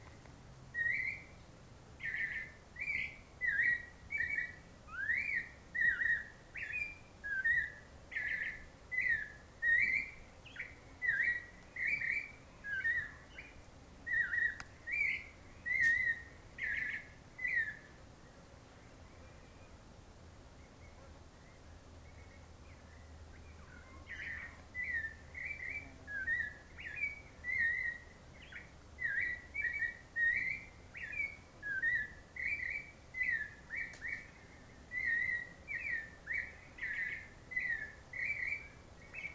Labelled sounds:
White-throated Thrush (Turdus assimilis)
- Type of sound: song
- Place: Puerto Los Mazos, Autlan, Jalisco, Mexico
- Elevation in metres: 1661
- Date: 2010-05-26 10:19